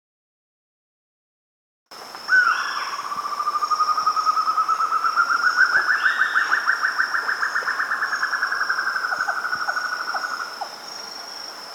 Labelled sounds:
Banded Broadbill (Eurylaimus javanicus)
- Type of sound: call, song
- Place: Danum Valley, Sabah, Borneo, Malaysia
- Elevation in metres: 280